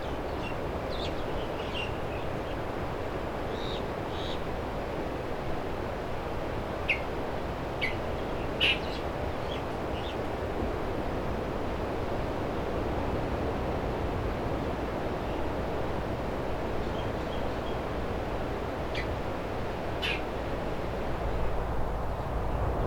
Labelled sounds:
Cook Reed Warbler (Acrocephalus kerearako)
- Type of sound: song